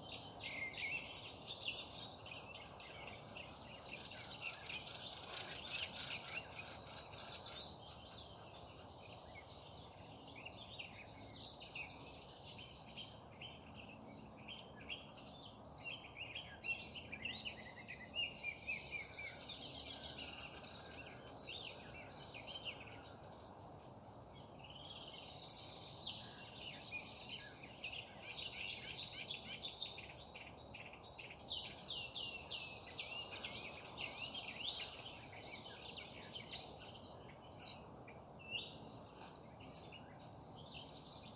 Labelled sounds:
Marsh Warbler (Acrocephalus palustris)
- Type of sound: song